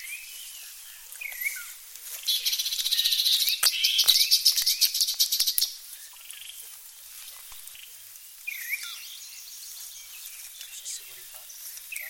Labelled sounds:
Chestnut-capped Babbler (Timalia pileata)